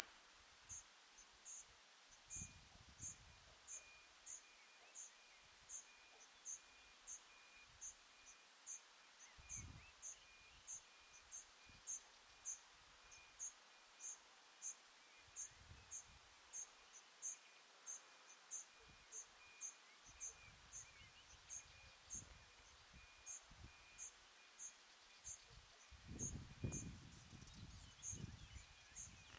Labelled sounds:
European Pied Flycatcher (Ficedula hypoleuca)
- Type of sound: call
- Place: Can Ruti (near Badalona), Barcelona, Catalunya, Spain
- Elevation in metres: 240
- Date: 2017-04-29 08:00